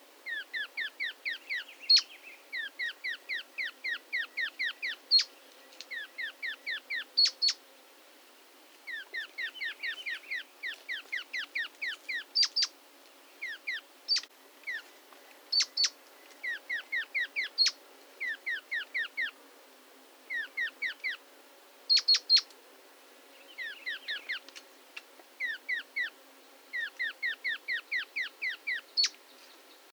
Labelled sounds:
Serra Antwren (Formicivora serrana)
- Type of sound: Contact call